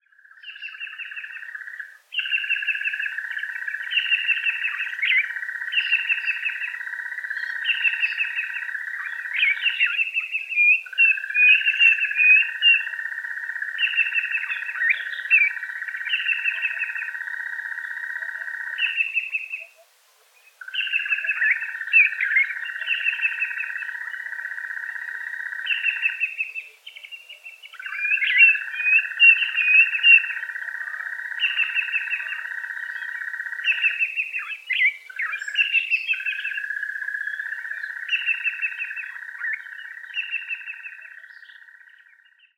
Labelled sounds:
Brown-hooded Kingfisher (Halcyon albiventris)
- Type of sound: call
- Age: adult
- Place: City of Matlosana (near Klerksdorp), Southern DC, North West, South Africa
- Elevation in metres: 1400
- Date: 2021-10-17 05:00
- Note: Calling from woody entrance to reserve